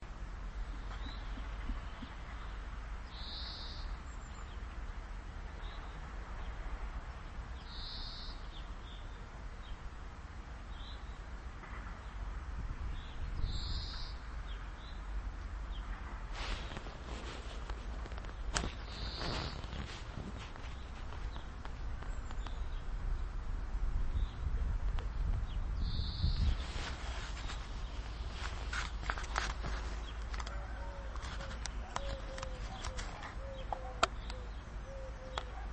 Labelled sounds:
European Greenfinch (Chloris chloris)
- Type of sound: song
- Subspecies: chloris
- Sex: male
- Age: adult
- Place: Gmina Kęty (near Kęty), Powiat oświęcimski, Małopolskie, Poland
- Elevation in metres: 280
- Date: 2022-04-22 13:30
- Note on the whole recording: singing from trees in urban area